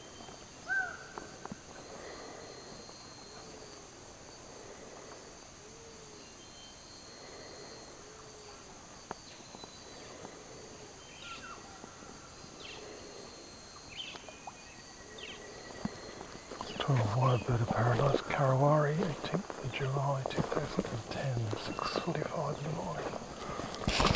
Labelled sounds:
Twelve-wired Bird-of-paradise (Seleucidis melanoleucus)
- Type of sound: call